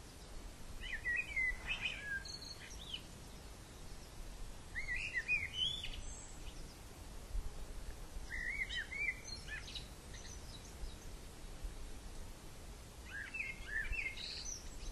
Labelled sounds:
Common Blackbird (Turdus merula)
- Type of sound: song